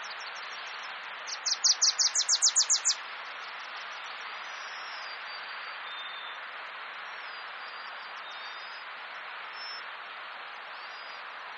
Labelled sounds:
Wilson's Warbler (Cardellina pusilla)
- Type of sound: song